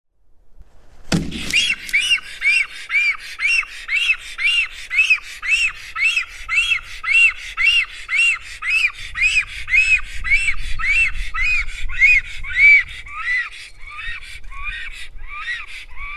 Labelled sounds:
Black Stork (Ciconia nigra)
- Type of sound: call, song
- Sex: male
- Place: Ähijärve, Antsla Parish, Võru maakond, Estonia
- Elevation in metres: 80
- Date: 2018-04-08 12:36
- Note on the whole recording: Male arrives for the first time back on the nest. Recorded from webcam Black stork (Must-Toonekurg), Karula National Park, Estonia